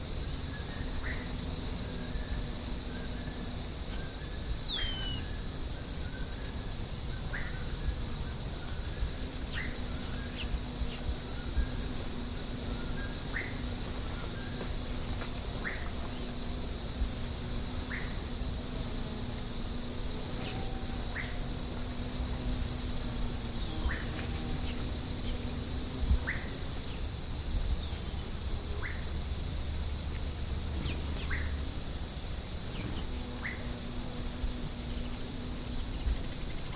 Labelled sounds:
Black-headed Tanager (Stilpnia cyanoptera)
- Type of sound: song
- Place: Ocaña, Agua de la Virgen, Cerro de la virgen, Norte de Santander, Colombia
- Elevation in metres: 1600
- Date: 2005-07-29 6:45